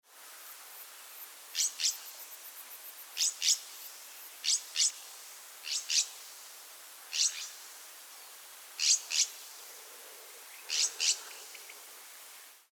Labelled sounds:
White-eyed Slaty Flycatcher (Melaenornis fischeri)
- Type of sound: call
- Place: Rubanda, Kabale, Western Region, Uganda
- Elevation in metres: 2400
- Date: 2015-02-26 05:46
- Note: Habitat: garden, fields